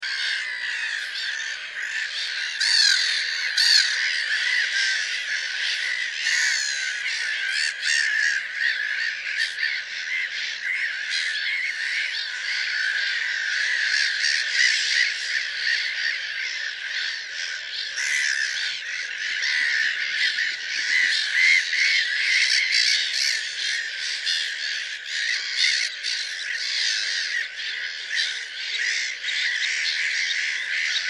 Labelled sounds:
Black-headed Gull (Chroicocephalus ridibundus)
- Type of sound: call
- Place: Hornborgarsjön, Västergötland, Sweden
- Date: 2006-05-07
- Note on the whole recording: Calls from a colony